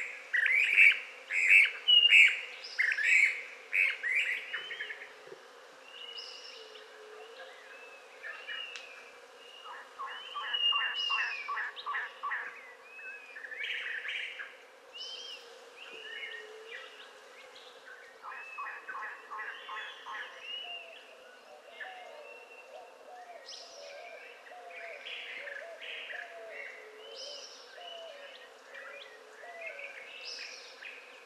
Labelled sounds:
Rufous-backed Thrush (Turdus rufopalliatus)